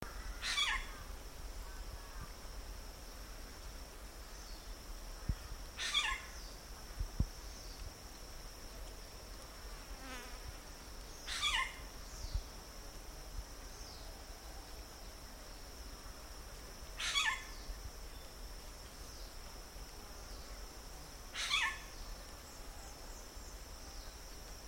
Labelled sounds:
Green Oriole (Oriolus flavocinctus)
- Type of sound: call
- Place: Wasur National Park, Papua, Indonesia
- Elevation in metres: 10
- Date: 2012-09-27 09:06
- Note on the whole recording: Recorded at Ndalir, a coastal post at the edge of Wasur NP. This recording was previously uploaded on Project Avocet as AV19364